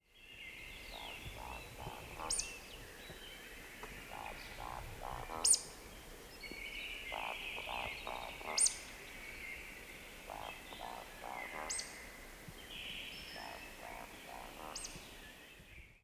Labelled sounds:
Eurasian Woodcock (Scolopax rusticola)
- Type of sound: song
- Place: Koitjärve, Kuusalu Parish, Harju maakond, Estonia
- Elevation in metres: 90
- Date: 2021-04-13 05:30
- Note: Unedited